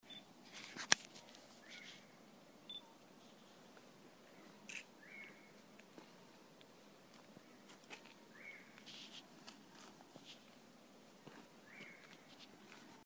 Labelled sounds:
Hooded Tinamou (Nothocercus nigrocapillus)
- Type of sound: song
- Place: Santuario Historico Machu Picchu, Urubamba, Cuzco, Peru
- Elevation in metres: 3100
- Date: 2014-07-25 14:30
- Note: Heard during the afternoon. Song - or call?